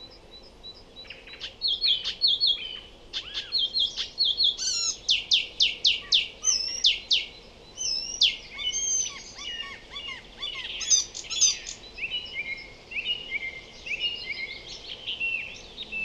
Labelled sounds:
Icterine Warbler (Hippolais icterina)
- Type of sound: song